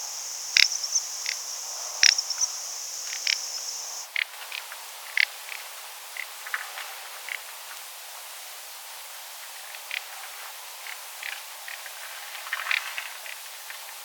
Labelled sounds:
Little Bustard (Tetrax tetrax)
- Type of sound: song
- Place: Le Cailar, Gard, Occitanie, France
- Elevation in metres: 0
- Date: 2017-04-20 20:30
- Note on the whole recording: Wing flash after each song at the beginning